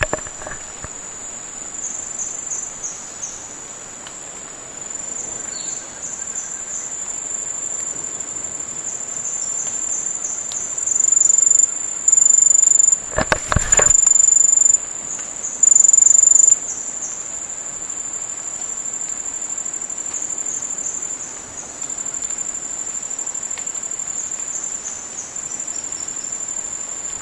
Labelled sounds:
Blue-chested Hummingbird (Polyerata amabilis)
- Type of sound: song
- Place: La Chocoana, Guachalito, Nuquí, Chocó, Colombia
- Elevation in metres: 30
- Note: In primary forest